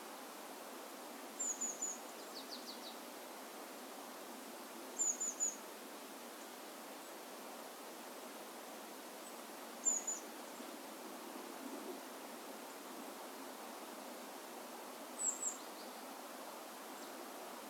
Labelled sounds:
Marsh Tit (Poecile palustris)